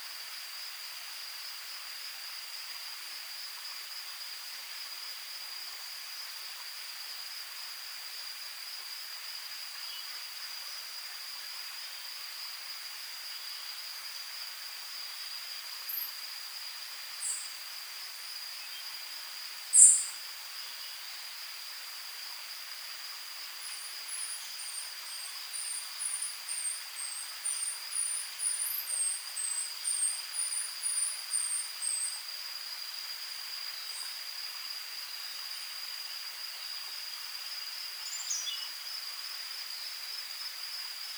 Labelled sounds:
Olive-striped Flycatcher (Mionectes olivaceus)
- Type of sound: song